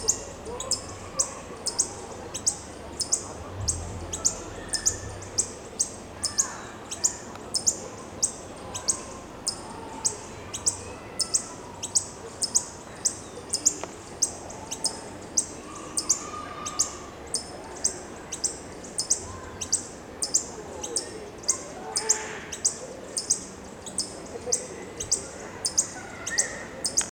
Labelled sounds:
Mexican Violetear (Colibri thalassinus)
- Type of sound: call
- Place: Parque El Boqueron, El Salvador
- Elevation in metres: 1800
- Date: 2015-09-15 13:00